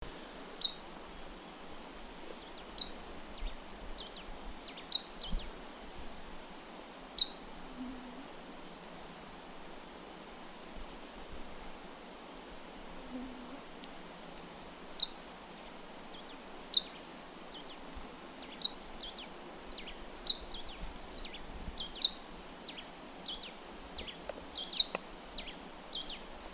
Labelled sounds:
Rufous-collared Sparrow (Zonotrichia capensis)
- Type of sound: call
- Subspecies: matutina
- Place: Alagoinhas, Bahia, Brazil
- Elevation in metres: 150
- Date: 2014-03-22 08:30
- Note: FCF 0830 - Fonoteca Casa da Floresta